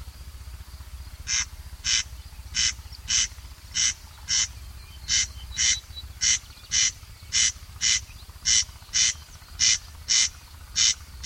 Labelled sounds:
Corn Crake (Crex crex)
- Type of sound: song